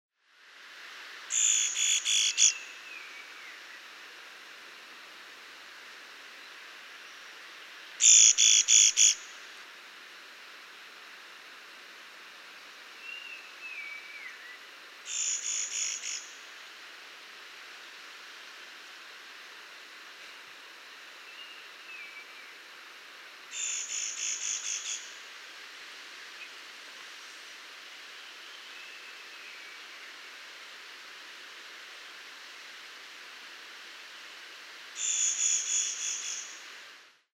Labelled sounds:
Beautiful Sibia (Heterophasia pulchella)